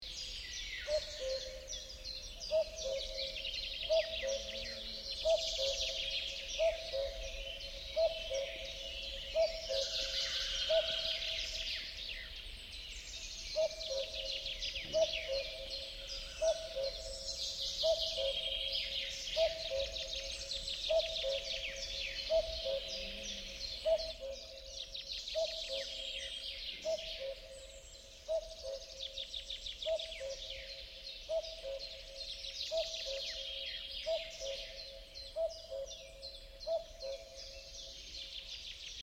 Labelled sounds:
Common Cuckoo (Cuculus canorus)
- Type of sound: song
- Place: Biebrza Marshes, Poland
- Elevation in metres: 110
- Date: 2008-06-04 4:28